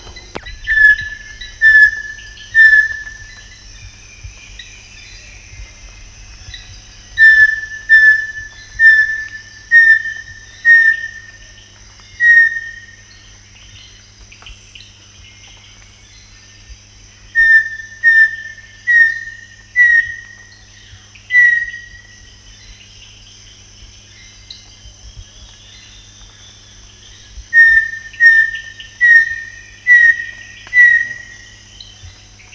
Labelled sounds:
Bartlett's Tinamou (Crypturellus bartletti)
- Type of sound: call
- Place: Cocha Cashu Biological Station, Manu National Park, Peru
- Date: 2001-09-11
- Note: series of calls. Habitat: Evergreen lowland forest, Flood plain forest. Ref: CC7A031